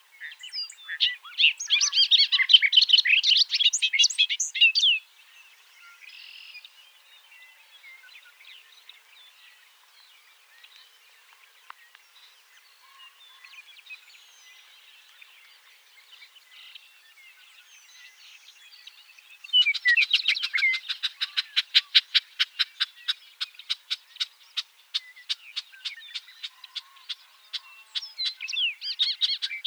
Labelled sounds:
Bobolink (Dolichonyx oryzivorus)
- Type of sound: song